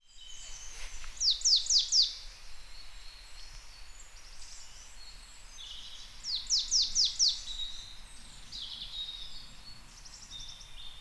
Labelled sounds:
Marsh Tit (Poecile palustris)
- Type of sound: song
- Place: Northaw, Herts, United Kingdom
- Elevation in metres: 120
- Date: 2024-03-16 09:32